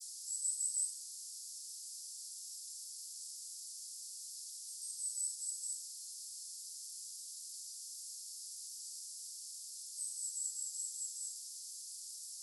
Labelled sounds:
Goldcrest (Regulus regulus)
- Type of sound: call, song
- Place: Siebentischwald, Augsburg, Bavarian Swabia, Bavaria, Germany
- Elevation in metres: 500
- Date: 2014-07-25 08:00